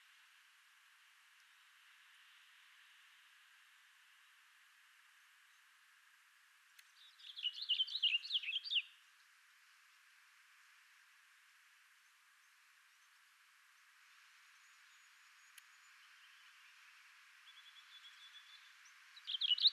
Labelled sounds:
Cassin's Finch (Haemorhous cassinii)
- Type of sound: song